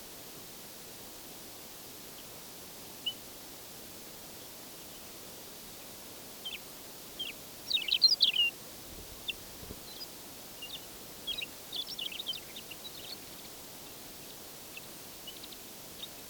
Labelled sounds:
Thick-billed Longspur (Rhynchophanes mccownii)